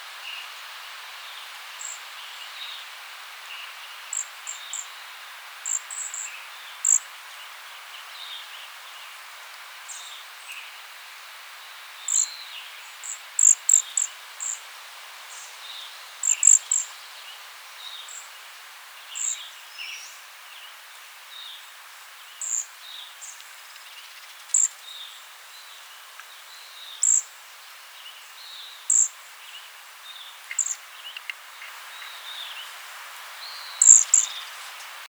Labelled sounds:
Cedar Waxwing (Bombycilla cedrorum)
- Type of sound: call